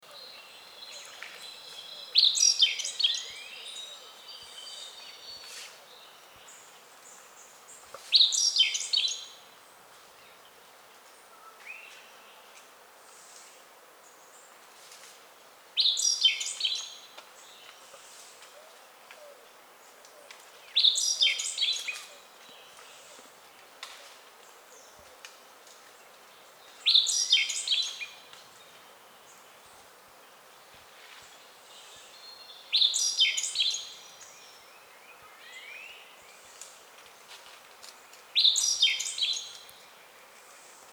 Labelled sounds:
Orange-billed Nightingale-Thrush (Catharus aurantiirostris)
- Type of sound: song
- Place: Reserva Ecológica Sierra de San Juan--La Noria, Nayarit, Mexico
- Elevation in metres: 1600
- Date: 2015-04-10 11:00